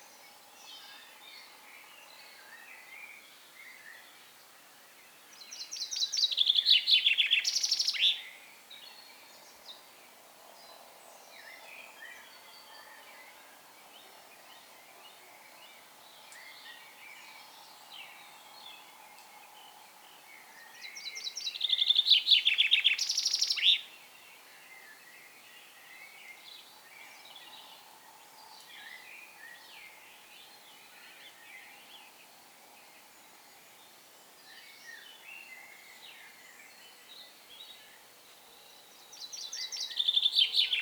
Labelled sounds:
Common Chaffinch (Fringilla coelebs)
- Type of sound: song